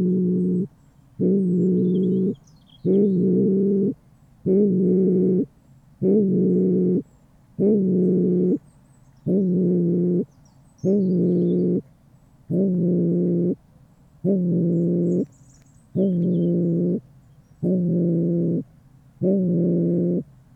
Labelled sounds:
Stock Dove (Columba oenas)
- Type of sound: call